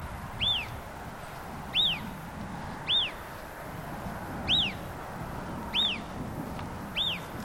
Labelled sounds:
Chilean Elaenia (Elaenia chilensis)
- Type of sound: song
- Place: Lago Colbun, VII Region, Chile
- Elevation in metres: 460
- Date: 2015-03-11 12:29
- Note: Recorded along the edge of a major highway in an area with low trees and thick bushes. Equipment: Olympus LS-10 and a Sennheiser MKE-400 microphone. Modifications to the file: none